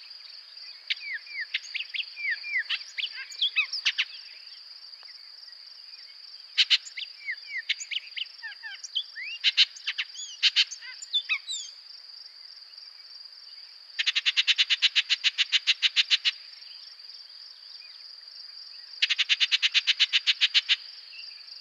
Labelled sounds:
Bullock's Oriole (Icterus bullockii)